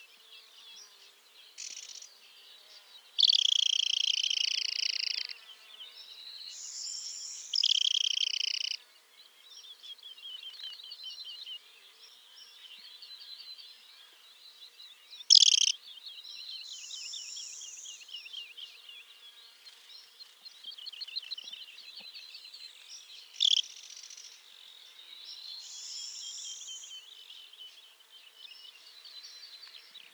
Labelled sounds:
Spectacled Warbler (Curruca conspicillata)
- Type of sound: alarm call, call, flight call
- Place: Puimoisson, Alpes-de-Haute-Provence, Provence-Alpes-Côte d'Azur, France
- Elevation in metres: 650
- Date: 2018-06-17 06:30